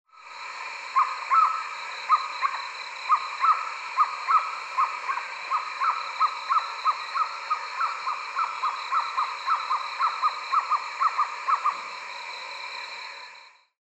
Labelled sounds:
Asian Barred Owlet (Glaucidium cuculoides)
- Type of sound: call
- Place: Manas National Park, Assam, India
- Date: 2018-04-09 05:00